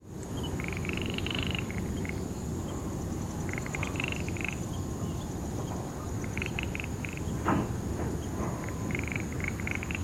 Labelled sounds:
Baillon's Crake (Zapornia pusilla)
- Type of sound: song
- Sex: male
- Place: Akrotiri, Akrotiri and Dhekelia, Cyprus
- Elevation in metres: 0
- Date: 2018-07-23 08:00